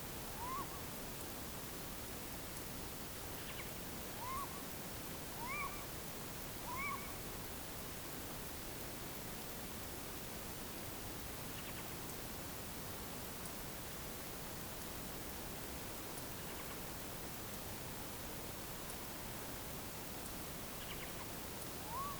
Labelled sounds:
Little Owl (Athene noctua)